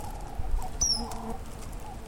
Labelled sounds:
Ruaha Chat (Myrmecocichla collaris)
- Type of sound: call
- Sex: male
- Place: Manyoni, Singida, Tanzania
- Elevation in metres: 1400
- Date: 2014-07-29 16:50